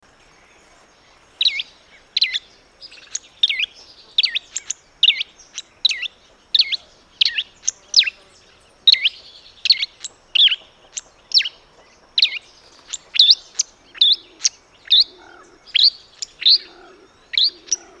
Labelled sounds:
Singing Cisticola (Cisticola cantans)
- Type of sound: song
- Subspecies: cantans
- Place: Portuguese Bridge, Debre Libanos, Ethiopia
- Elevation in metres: 3100
- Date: 2014-12-19 12:40
- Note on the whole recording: songs from a bird perched mostly hidden in a large bush in dense scrub